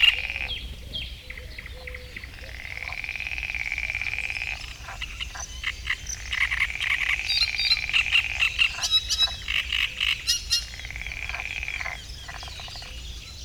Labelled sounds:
Great Reed Warbler (Acrocephalus arundinaceus)
- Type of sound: song